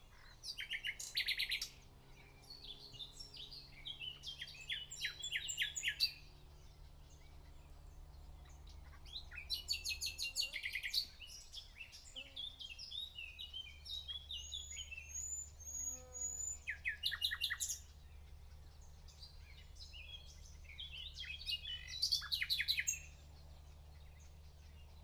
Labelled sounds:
Common Nightingale (Luscinia megarhynchos)
- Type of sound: song